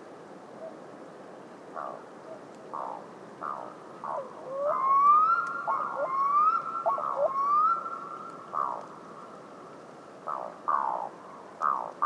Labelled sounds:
Black-throated Loon (Gavia arctica)
- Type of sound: song